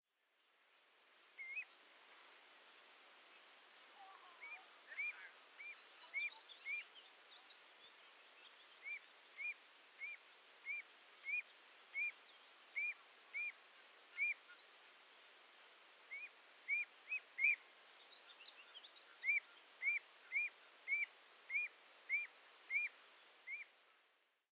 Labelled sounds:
Common Ringed Plover (Charadrius hiaticula)
- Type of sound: alarm call
- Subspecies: hiaticula
- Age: adult
- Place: Westenschouwen, Schouwen-Duiveland, Zeeland, Netherlands
- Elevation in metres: 0
- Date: 2020-05-10 09:36
- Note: Birds try to distract people from their chicks